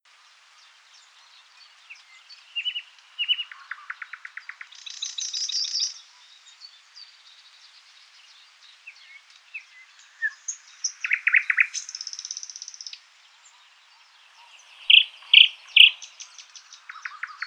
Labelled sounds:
Thrush Nightingale (Luscinia luscinia)
- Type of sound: song
- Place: Groessen, Duiven, Gelderland, Netherlands
- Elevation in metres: 10
- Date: 2016-05-15 09:27